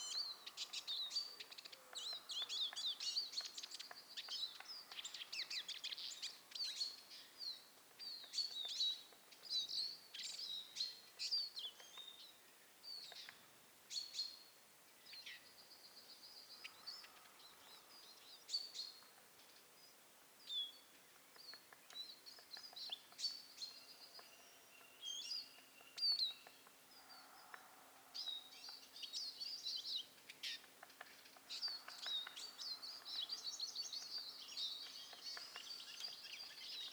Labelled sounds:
Eurasian Siskin (Spinus spinus)